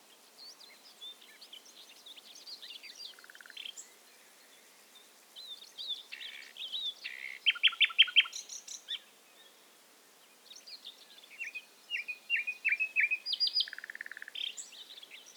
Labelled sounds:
Common Nightingale (Luscinia megarhynchos)
- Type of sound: song